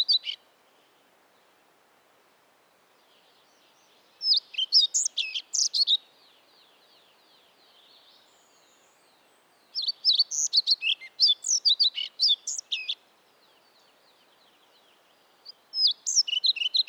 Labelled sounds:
European Pied Flycatcher (Ficedula hypoleuca)
- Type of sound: song